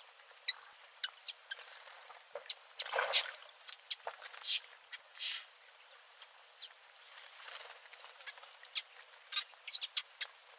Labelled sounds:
Black-headed Weaver (Ploceus melanocephalus)